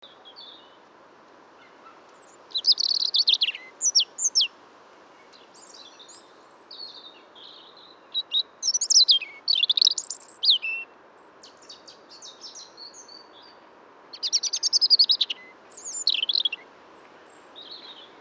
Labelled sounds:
European Robin (Erithacus rubecula)
- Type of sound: song
- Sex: male
- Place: Charenton-le-Pont, Val-de-Marne, Île-de-France, France
- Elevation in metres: 50
- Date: 2020-02-16 10:30